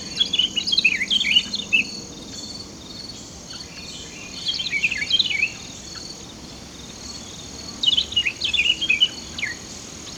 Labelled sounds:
Carolina Wren (Thryothorus ludovicianus)
- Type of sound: song